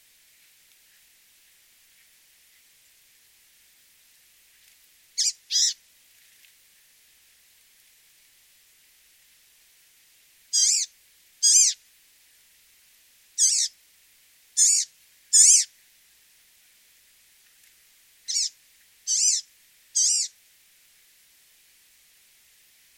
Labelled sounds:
Blue-grey Gnatcatcher (Polioptila caerulea)
- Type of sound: song